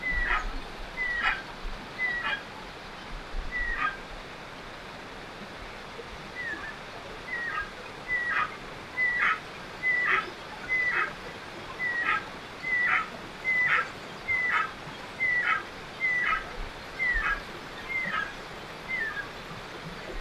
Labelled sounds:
Red-faced Guan (Penelope dabbenei)
- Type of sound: alarm call
- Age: adult
- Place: Padcaya (near Cambari), Aniceto Arce, Tarija Department, Bolivia
- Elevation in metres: 2000
- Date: 2021-07-06 07:52
- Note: birds were close to streaming river so we needed some noise suppression -13 dB and a highpass at 0.5kHz